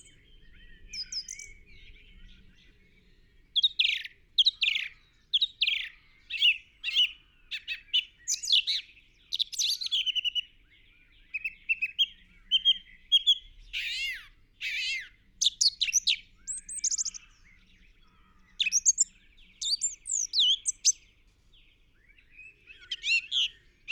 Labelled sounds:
Song Thrush (Turdus philomelos)
- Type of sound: song